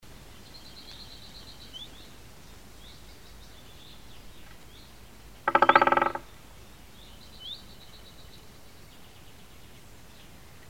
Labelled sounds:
Great Spotted Woodpecker (Dendrocopos major)
- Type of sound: drumming
- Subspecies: major
- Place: Korshavn, Denmark
- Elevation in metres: 4
- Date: 2020-06-02 10:58